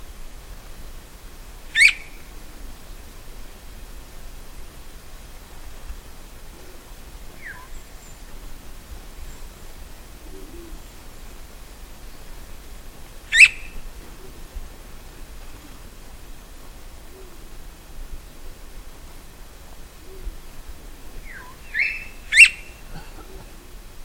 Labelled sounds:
Wetar Figbird (Sphecotheres hypoleucus)
- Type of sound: call
- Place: Wetar Island, Indonesia
- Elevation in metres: 190
- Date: 2014-10-12 11:30